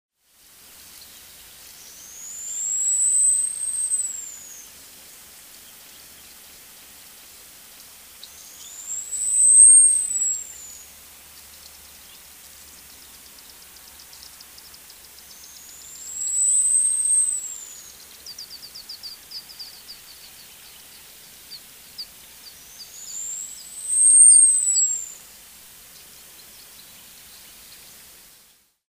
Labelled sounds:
Costa's Hummingbird (Calypte costae)
- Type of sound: song
- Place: Veteran's Oasis Park, Gilbert, Maricopa County, Arizona, United States
- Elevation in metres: 400
- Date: 2018-01-12 15:08